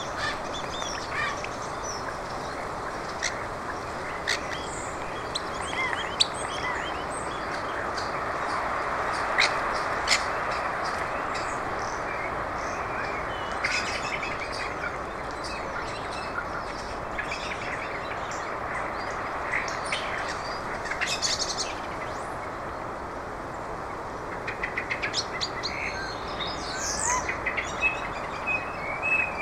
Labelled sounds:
Common Starling (Sturnus vulgaris)
- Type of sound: song